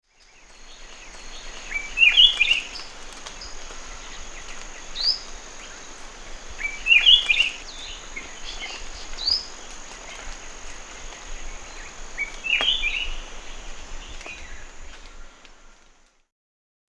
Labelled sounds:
Black-crested Bulbul (Rubigula flaviventris)
- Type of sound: song
- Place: Cuc Phuong, Vietnam
- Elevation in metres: 200